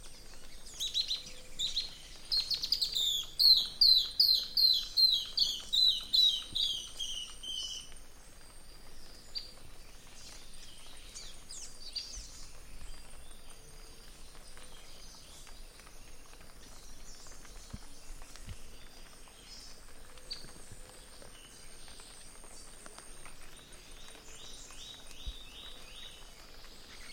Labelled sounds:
Coiba Spinetail (Cranioleuca dissita)
- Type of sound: song
- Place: Los Pozos Trail, Coiba Island, Coiba National Park, Veraguas, Panama
- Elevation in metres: 400
- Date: 2009-05-26